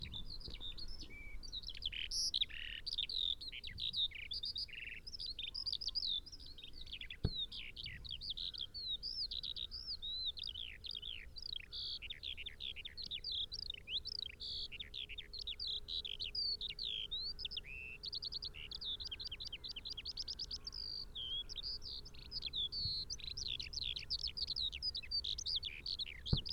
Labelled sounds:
Eurasian Skylark (Alauda arvensis)
- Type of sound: song
- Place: Ryedale District (near Helperthorpe), North Yorkshire, England, United Kingdom
- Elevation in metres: 90
- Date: 2015-04-05 06:44